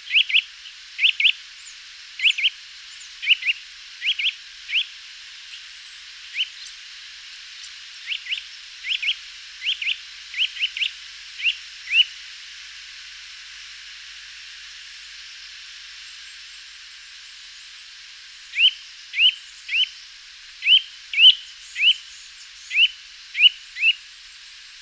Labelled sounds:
Eurasian Nuthatch (Sitta europaea)